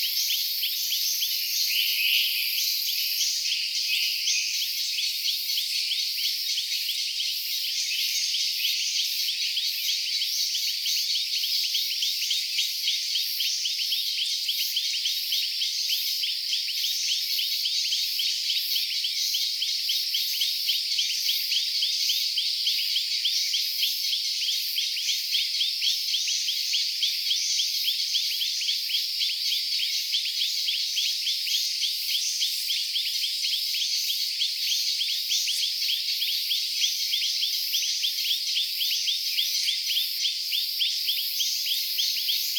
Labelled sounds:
Red-capped Forest Warbler (Artisornis metopias)
- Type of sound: call
- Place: Vikongwa camp and general area, Ndundulu, Udzungwa Mts, Tanzania
- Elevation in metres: 1385
- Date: 2018-11-02 08:36